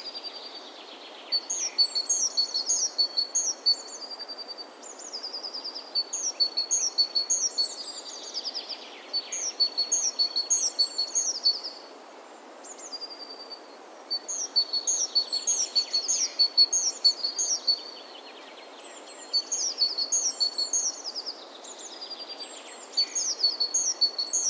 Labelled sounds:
Great Tit (Parus major)
- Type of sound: song